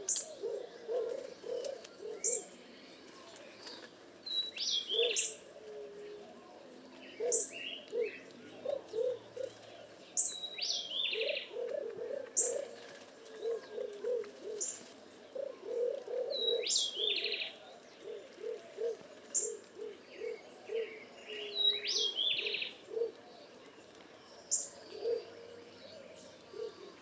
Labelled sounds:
Russet-crowned Motmot (Momotus mexicanus)